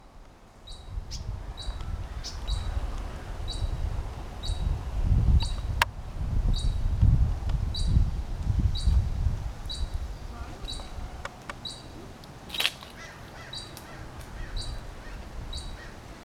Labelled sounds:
Bewick's Wren (Thryomanes bewickii)
- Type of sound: alarm call
- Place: Lake Hodges, San Diego, California, United States
- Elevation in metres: 100
- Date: 2012-08-02 11:30
- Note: The Bewick's Wren is the two "chree" notes in the first few seconds. Foreground noise (sharp chinking note, most noticeable) is a California Ground Squirrel. Background noise: people, cracking branches (unknown source), wind, and Crows